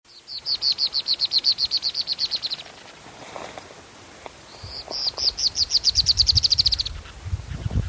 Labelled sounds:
Many-striped Canastero (Asthenes flammulata)
- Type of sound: song
- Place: RNA El Mirador, Génova, Quindío, Colombia
- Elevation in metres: 3650
- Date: 2007-06-01
- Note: recorded just north of the reserve